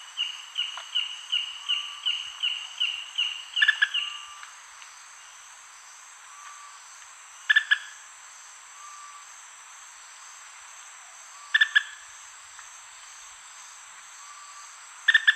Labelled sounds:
Flammulated Bamboo Tyrant (Hemitriccus flammulatus)
- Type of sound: song